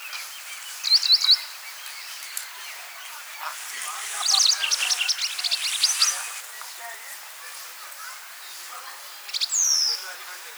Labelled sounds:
White-browed Wagtail (Motacilla maderaspatensis)
- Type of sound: song
- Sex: male
- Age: adult
- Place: Nainital (near Dogadda Range), Kumaon Division, Uttarakhand, India
- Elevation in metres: 400
- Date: 2023-02-13 07:00
- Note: One in bare tree at Bijrani ranger station, Corbett NP